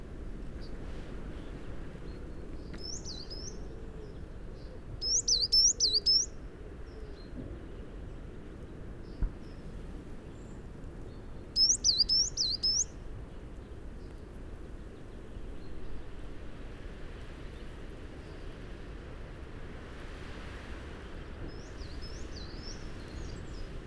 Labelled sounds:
Coal Tit (Periparus ater)
- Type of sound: call
- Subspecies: britannicus
- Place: Ryedale District, (near West Lutton), North Yorkshire, England, United Kingdom
- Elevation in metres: 100
- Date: 2019-03-11 07:35